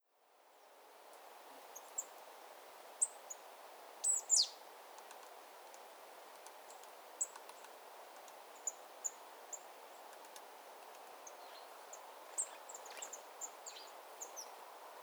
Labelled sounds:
Marsh Tit (Poecile palustris)
- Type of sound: call
- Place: Järveküla, Tarvastu Parish, Viljandi County, Estonia
- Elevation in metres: 0
- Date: 2020-12-31 13:30
- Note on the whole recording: Various calls. Mainly piche, da-da and high thin calls. HPF, NR, intervals shortened